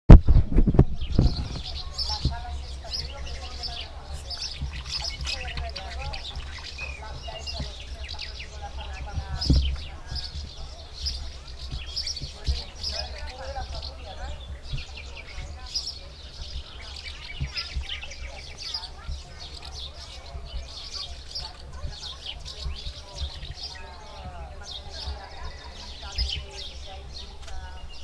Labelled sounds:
Common House Martin (Delichon urbicum)
- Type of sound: call
- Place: observatorio del acebrón, el rocío, huelva, andalucía, Spain
- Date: 2014-04-27
- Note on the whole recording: A breeding colony on a old palace in Coto Doñana. Una gran colonia de cría alojada en un gran palacio situado dentro del coto Doñana